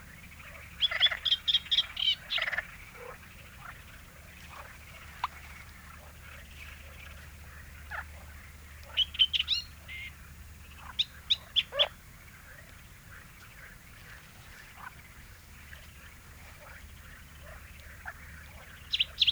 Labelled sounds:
Moustached Warbler (Acrocephalus melanopogon)
- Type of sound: song
- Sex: male
- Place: Arrondissement d'Arles (near Arles), Bouches-du-Rhone, Provence-Alpes-Côte d'Azur, France
- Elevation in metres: 0
- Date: 2023-06-22 03:00